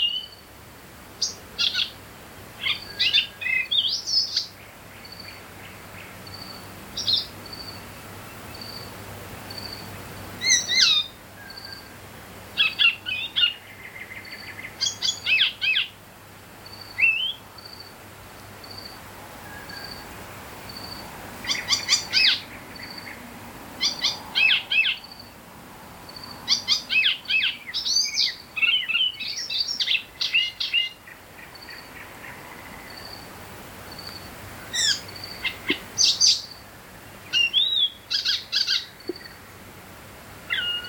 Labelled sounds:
Icterine Warbler (Hippolais icterina)